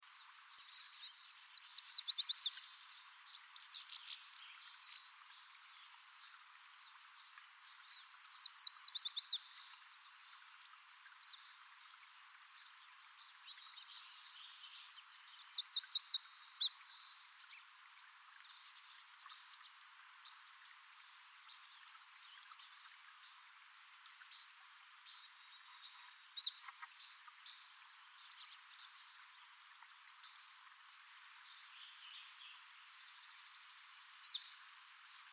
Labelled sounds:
American Yellow Warbler (Setophaga aestiva)
- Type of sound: song
- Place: Canoe Reach, Kinbasket Lake, British Columbia, Canada
- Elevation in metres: 750
- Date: 2014-06-12 08:30